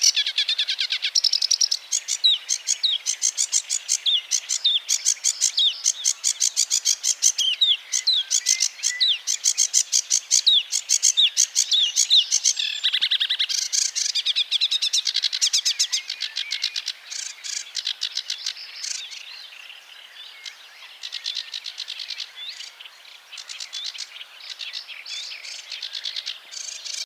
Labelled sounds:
Sedge Warbler (Acrocephalus schoenobaenus)
- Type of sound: song